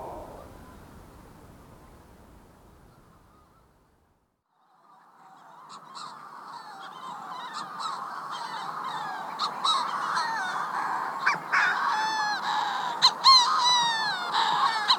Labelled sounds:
Manx Shearwater (Puffinus puffinus)